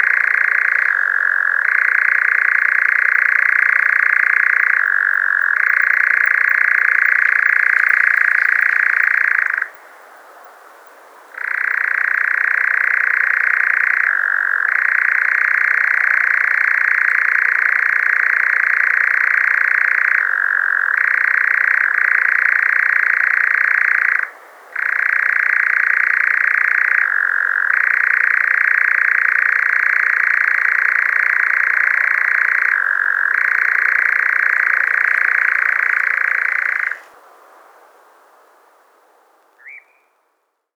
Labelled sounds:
European Nightjar (Caprimulgus europaeus)
- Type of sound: song